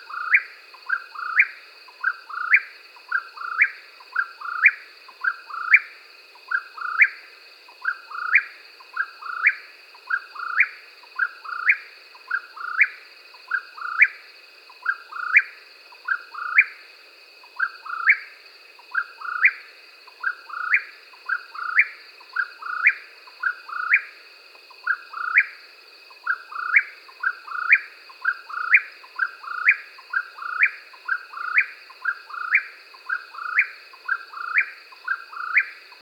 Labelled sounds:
Mexican Whip-poor-will (Antrostomus arizonae)
- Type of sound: song